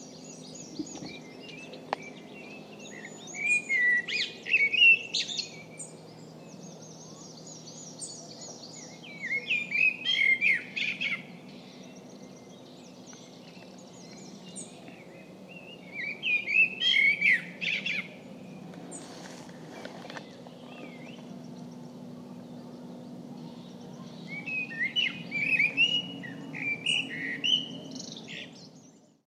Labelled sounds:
Common Blackbird (Turdus merula)
- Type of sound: song